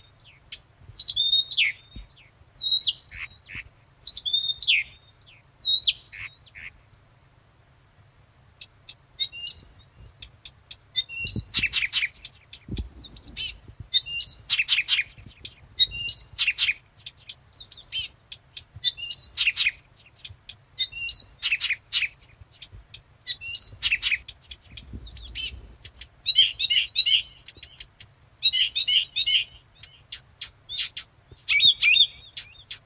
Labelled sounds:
Blyth's Reed Warbler (Acrocephalus dumetorum)